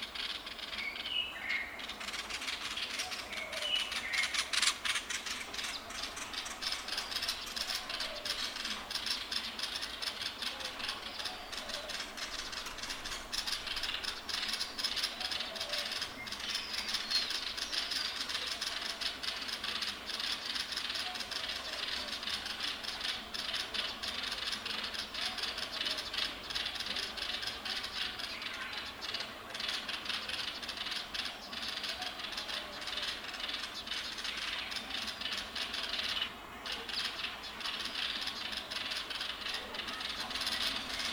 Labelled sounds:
Light-vented Bulbul (Pycnonotus sinensis)